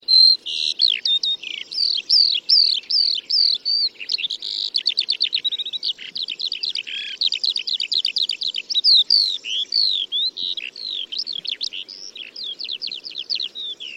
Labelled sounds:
Eurasian Skylark (Alauda arvensis)
- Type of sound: song, song in flight
- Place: Anoia (near Els Prats de Rei), Barcelona, Catalunya, Spain
- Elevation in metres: 600
- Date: 2021-06-04 09:30